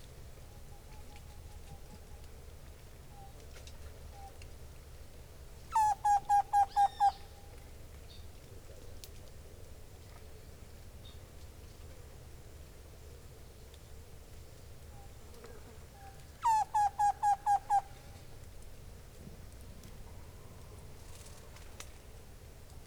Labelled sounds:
Amazonian Antpitta (Hylopezus berlepschi)
- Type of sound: song